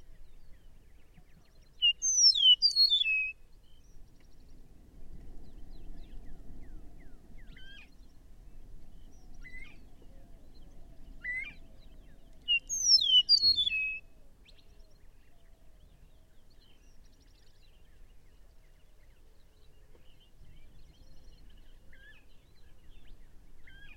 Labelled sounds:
Eastern Meadowlark (Sturnella magna)
- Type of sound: call